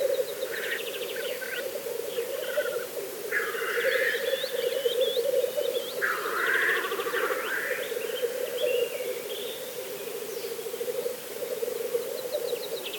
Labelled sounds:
Black Grouse (Lyrurus tetrix)
- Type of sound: song